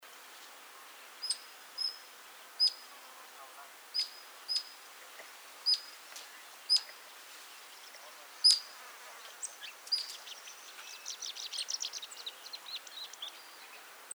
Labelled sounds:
Giant Hummingbird (Patagona gigas)
- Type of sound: call
- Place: Pongo, Cochabamba Department, Bolivia
- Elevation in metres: 3900
- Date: 2009-09-23 12:00
- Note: Natural calls from a foraging individual in temperate arid scrub with Polylepis